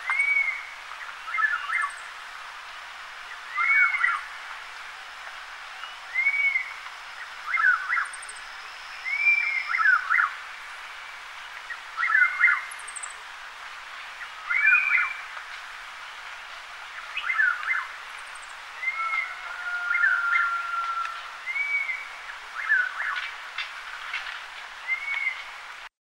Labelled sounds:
Chuck-will's-widow (Antrostomus carolinensis)
- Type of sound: song